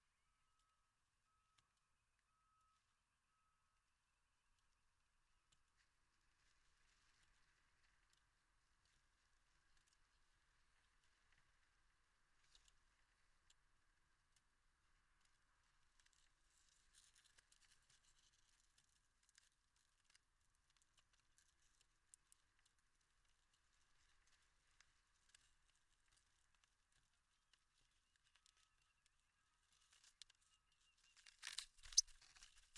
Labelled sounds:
Audubon's Warbler (Setophaga auduboni)
- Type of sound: call